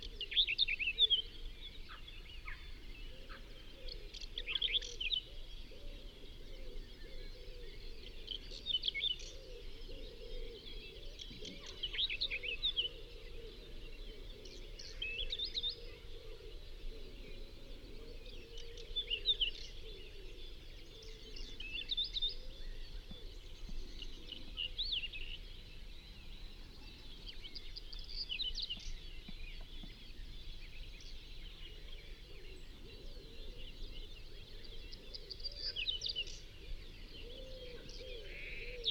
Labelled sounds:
Whinchat (Saxicola rubetra)
- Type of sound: song